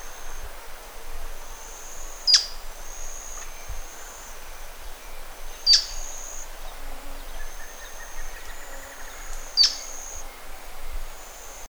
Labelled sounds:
Black-bellied Antwren (Formicivora melanogaster)
- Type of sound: chamado